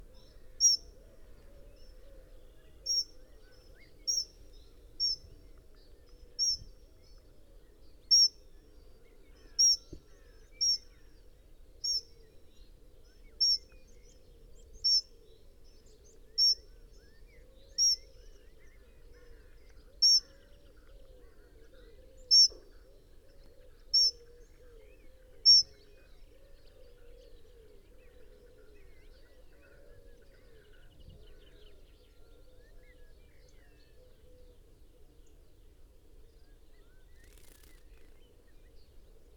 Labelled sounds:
Dunnock (Prunella modularis)
- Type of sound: call
- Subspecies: occidentalis
- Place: Ryedale District, (near Helperthorpe), North Yorkshire, England, United Kingdom
- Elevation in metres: 90
- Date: 2019-03-24 06:49